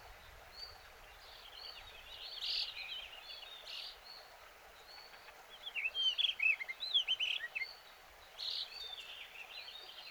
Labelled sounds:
Blue Rock Thrush (Monticola solitarius)